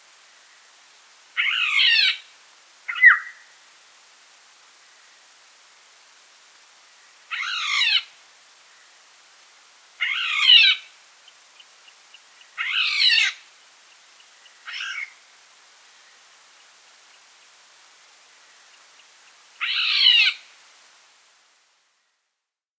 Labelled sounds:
Black-headed Oriole (Oriolus larvatus)